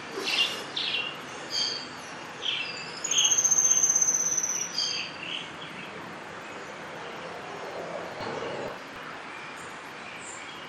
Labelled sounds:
White-wedged Piculet (Picumnus albosquamatus)
- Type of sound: song